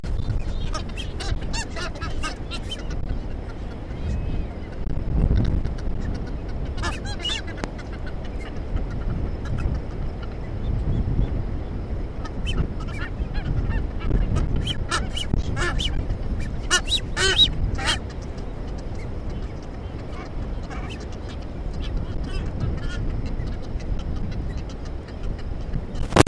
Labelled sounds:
Masked Booby (Sula dactylatra)
- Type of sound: call
- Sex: female, male
- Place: Tromelin Island, France
- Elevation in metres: 10
- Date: 2013-04-21 11:00
- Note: Calls of adult male (high pitched whistle) and female (lower pitched honking) from within the nest